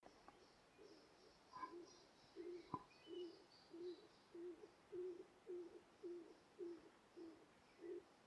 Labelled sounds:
Stock Dove (Columba oenas)
- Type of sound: song
- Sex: male
- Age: adult
- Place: Reims, Marne, Grand Est, France
- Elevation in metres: 100
- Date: 2020-04-19 13:30